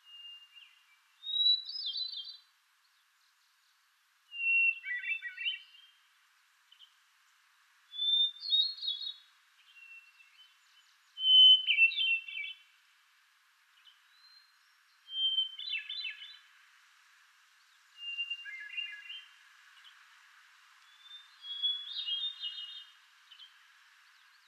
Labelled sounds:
Hermit Thrush (Catharus guttatus)